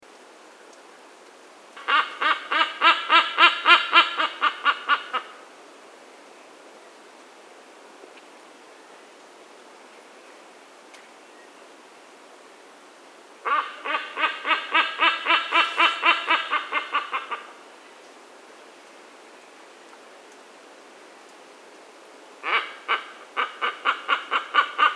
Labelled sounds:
Silvery-cheeked Hornbill (Bycanistes brevis)
- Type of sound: call
- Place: Uswun Unga Scarp Fores Nat Forest Reserve, above Uluti, Udzungwa Mts., Tanzania
- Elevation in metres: 1600
- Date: 2017-10-04 16:16